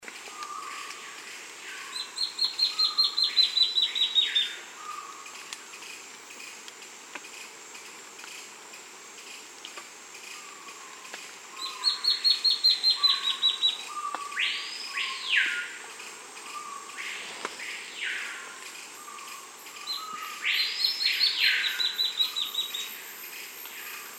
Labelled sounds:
Black-faced Antbird (Myrmoborus myotherinus)
- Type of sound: song
- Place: Tapajós National Forest, Brazil
- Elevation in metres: 90
- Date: 2000-11-25 09:27